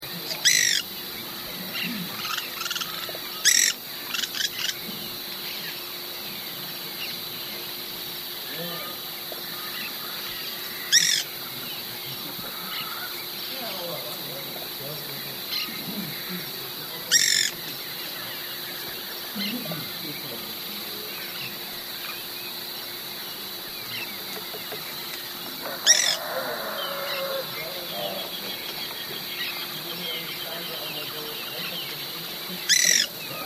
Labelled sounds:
White Woodpecker (Melanerpes candidus)
- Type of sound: call
- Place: Estancia Las Madres, Santa Cruz, Bolivia
- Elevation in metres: 500
- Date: 1994-03-10 7:00